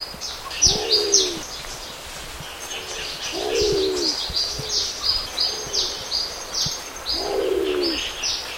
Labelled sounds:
Grey Imperial Pigeon (Ducula pickeringii)
- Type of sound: call
- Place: Mantanani Resort, Pulau Mantanani Besar, Sabah, Borneo, Malaysia
- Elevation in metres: 20
- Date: 2013-08-27 08:30